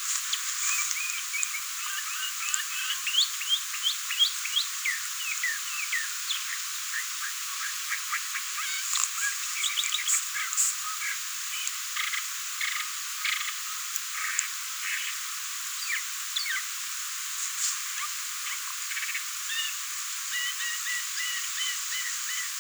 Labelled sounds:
Northern Mockingbird (Mimus polyglottos)
- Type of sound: song